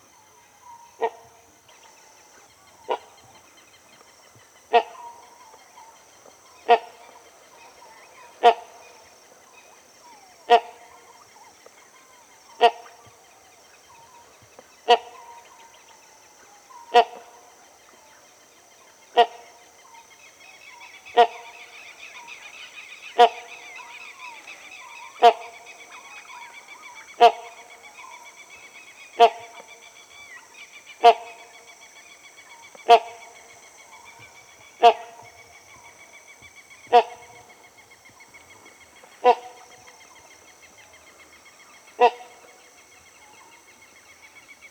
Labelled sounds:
Great Hornbill (Buceros bicornis)
- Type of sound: call, song
- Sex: male
- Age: adult
- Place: Nagaon (near Bagari N.C.), Upper Assam Division, Assam, India
- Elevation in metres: 100
- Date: 2024-02-12 16:00
- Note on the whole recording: calls of a male sitting in a tree together with its female mate